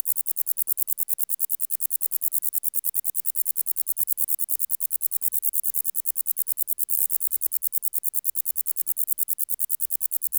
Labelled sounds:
Croatian Meadow Bush-cricket (Bicolorana kraussi)
- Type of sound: calling song